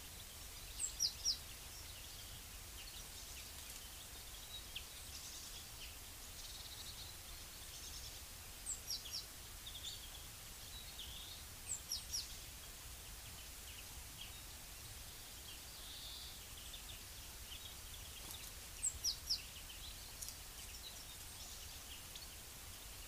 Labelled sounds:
Great Tit (Parus major)
- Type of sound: call